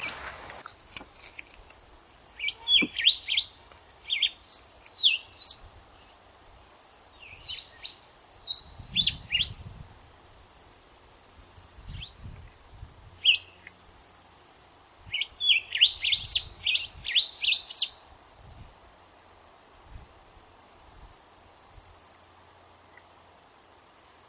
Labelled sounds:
Rufous Whistler (Pachycephala rufiventris)
- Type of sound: call
- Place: Point Halloran, Australia
- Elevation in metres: 5
- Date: 2009-04-23
- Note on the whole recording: adult male (not calling) with two female plumaged birds (?immature males) which were calling